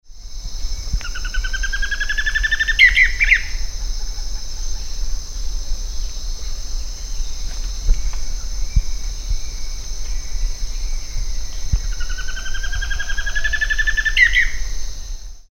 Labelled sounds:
Greyish Mourner (Rhytipterna simplex)
- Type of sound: call?
- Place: ARCC, Madre de Dios, Peru
- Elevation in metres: 150
- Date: 2009-07-29 08:20